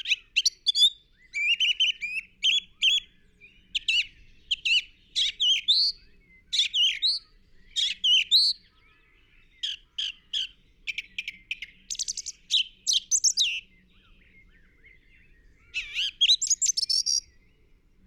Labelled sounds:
Song Thrush (Turdus philomelos)
- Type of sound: song